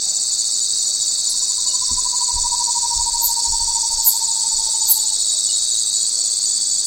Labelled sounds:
Foothill Screech Owl (Megascops roraimae)
- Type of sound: song
- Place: Kourou, piste de la Montagne Plomb, French Guiana
- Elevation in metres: 10
- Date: 2019-04-29 21:00